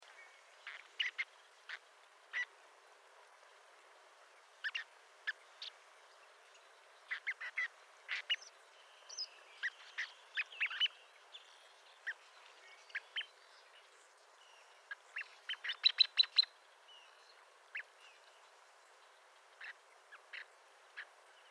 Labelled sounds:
Dunlin (Calidris alpina)
- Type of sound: call, flight call
- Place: Biolab Road, Canaveral National Seashore, Brevard County, Florida, United States
- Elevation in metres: 0
- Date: 2013-11-01 11:12
- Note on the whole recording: dozen feeding Dunlin